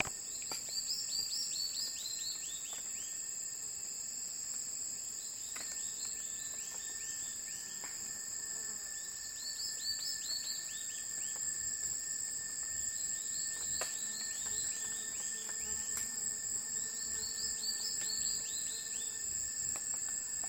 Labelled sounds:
Spot-backed Antbird (Hylophylax naevius)
- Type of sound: song
- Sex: female, male
- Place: Saul, St Laurent Du Maroni, French Guiana
- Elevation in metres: 210
- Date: 2012-09-15 10:21
- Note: Distance to mic. 10m. Sentier Gros Arbres. Duet of pair moving within 0.5m of ground through swampy forest